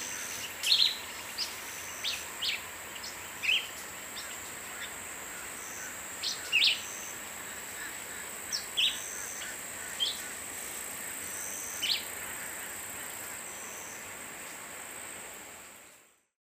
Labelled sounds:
Yellow-green Vireo (Vireo flavoviridis)
- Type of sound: song